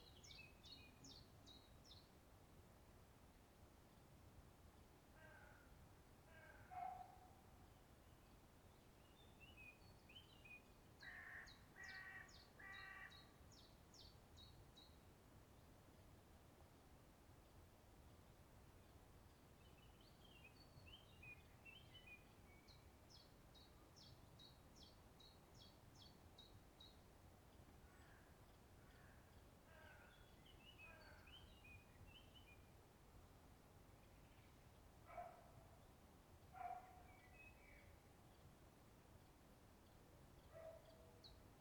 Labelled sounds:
Common Chiffchaff (Phylloscopus collybita)